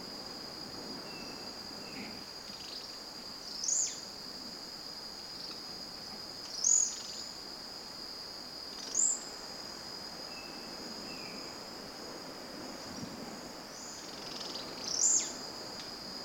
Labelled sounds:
White-ruffed Manakin (Corapipo altera)